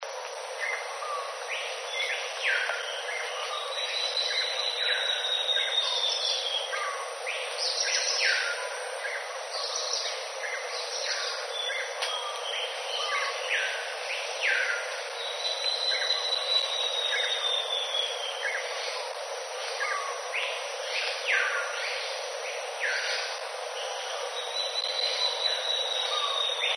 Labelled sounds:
Black-bellied Cuckoo (Piaya melanogaster)
- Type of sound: song
- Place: Brazil Pousada Rio Azul, PA, Brazil
- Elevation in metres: 220
- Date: 2008-05-21 08:44